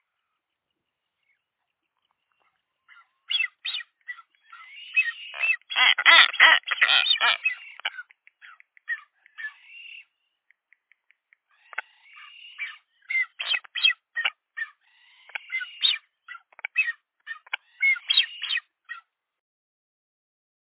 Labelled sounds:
Blue-footed Booby (Sula nebouxii)
- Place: Isla de la Plata, Manabí Province, Ecuador
- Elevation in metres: 90
- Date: 2021-09-12 11:39